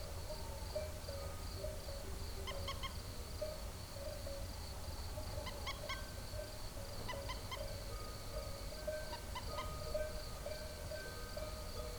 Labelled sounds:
Common Moorhen (Gallinula chloropus)
- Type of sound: nocturnal flight call
- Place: Lasseubetat, Pyrénées-Atlantiques, Nouvelle-Aquitaine, France
- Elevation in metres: 300
- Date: 2021-06-13 02:30